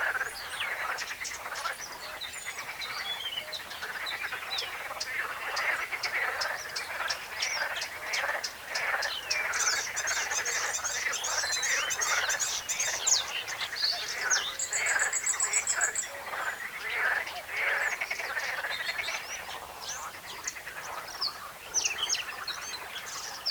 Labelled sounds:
Bluethroat (Luscinia svecica)
- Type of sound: song